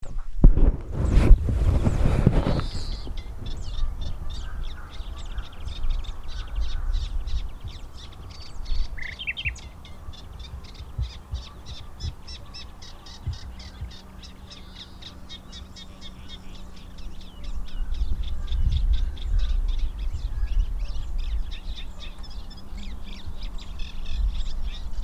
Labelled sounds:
Eurasian Reed Warbler (Acrocephalus scirpaceus)
- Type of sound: song
- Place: arroyo de san juan, sevilla, andalucía, Spain
- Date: 2014-05-06